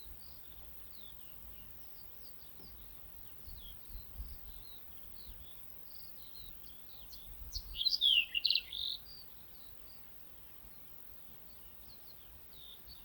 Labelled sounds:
Black-headed Bunting (Emberiza melanocephala)
- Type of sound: song